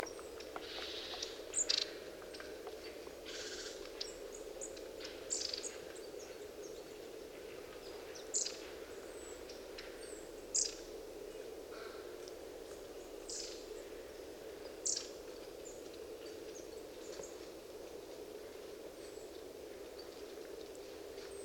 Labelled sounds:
Long-tailed Tit (Aegithalos caudatus)
- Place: Gemeinde Baumgarten (near Baumgarten), Mattersburg District, Burgenland, Austria
- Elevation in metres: 320
- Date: 2023-12-17 11:00
- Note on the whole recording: parabola, EQ decrease freq btw. 0-500Hz